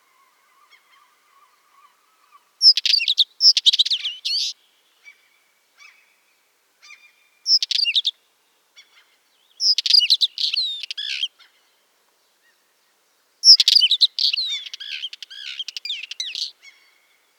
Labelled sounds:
Northern Wheatear (Oenanthe oenanthe)
- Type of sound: song